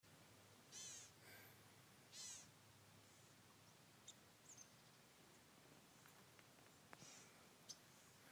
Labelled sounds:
Black-capped Gnatcatcher (Polioptila nigriceps)
- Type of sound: call
- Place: Patagonia Lake State Park, Santa Cruz County, Arizona, United States
- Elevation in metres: 1200
- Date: 2015-12-19 09:00